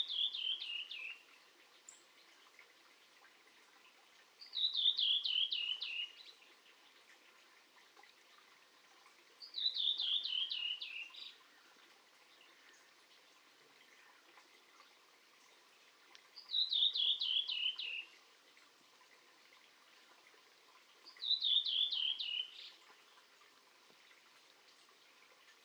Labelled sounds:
Redwing (Turdus iliacus)
- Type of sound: song